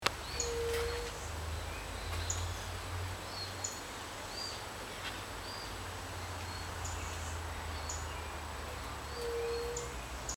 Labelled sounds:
White-tipped Dove (Leptotila verreauxi)
- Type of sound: song
- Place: Serra Amoado - Laurentino - Santa Catarina, Brazil
- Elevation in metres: 580
- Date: 2008-10-10 08:00